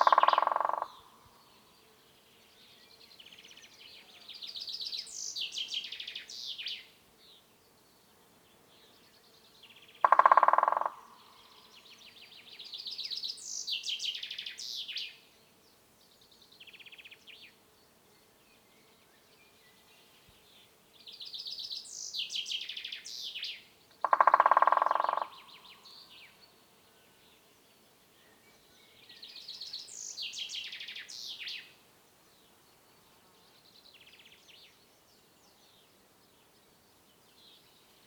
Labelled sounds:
Great Spotted Woodpecker (Dendrocopos major)
- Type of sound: drumming